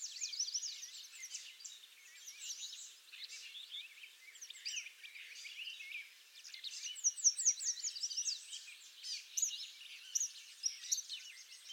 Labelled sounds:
Eastern Kingbird (Tyrannus tyrannus)